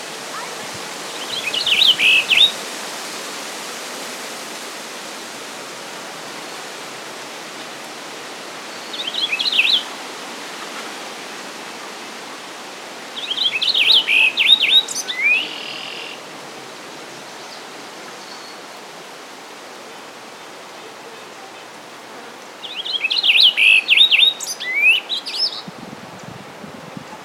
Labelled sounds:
Purple Finch (Haemorhous purpureus)
- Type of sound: song
- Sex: male
- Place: Desert Pond Road, Mount Vernon, Kennebec County, Maine, United States
- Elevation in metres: 80
- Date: 2019-07-02 16:49
- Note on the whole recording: Recorded at a range of about 7 meters. Seen shortly after I recorded it. Equipment: Sony PCM-M10 and a Sennheiser ME67. Edits: trimmed and normalized to -3 dB